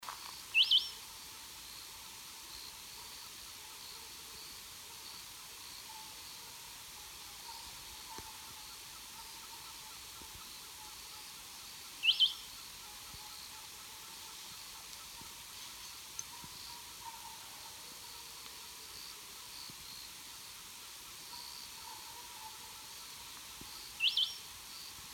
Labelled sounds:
Chilean Tinamou (Nothoprocta perdicaria)
- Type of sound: song
- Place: San José de Maipo, Cordillera, Región Metropolitana, Chile
- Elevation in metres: 1200
- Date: 2019-10-09 20:00